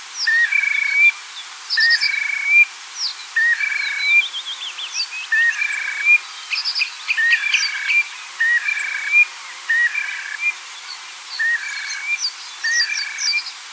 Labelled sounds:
Terek Sandpiper (Xenus cinereus)
- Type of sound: song
- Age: adult
- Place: Tjeldsund, Tjeldsund, Troms og Finnmark, Norway
- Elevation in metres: 200
- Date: 2021-07-10 04:00
- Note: Mixpre 3II and Telinga MK2 parabolic mic, bird sitting on wire and poles after returning from shoreline ab. 50-70 mtrs away. Bird responded on song and sharp calls from Birdsounds of Europa app. First possible breeding bird in Norway since 1967